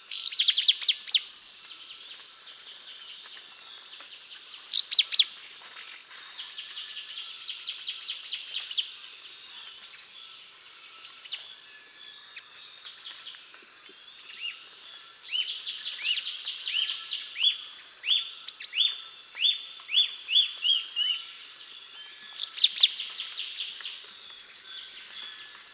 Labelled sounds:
Yellow-green Grosbeak (Caryothraustes canadensis)
- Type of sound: song